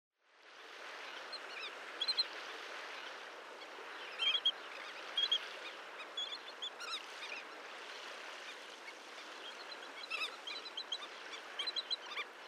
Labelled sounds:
Royal Tern (Thalasseus maximus)
- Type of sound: begging call, flight call
- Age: juvenile
- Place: San Diego Bay, Coronado, San Diego County, California, United States
- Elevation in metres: 0
- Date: 2013-04-15 07:39
- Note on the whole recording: birds in flight and on bay shore, including begging calls from juvenile on beach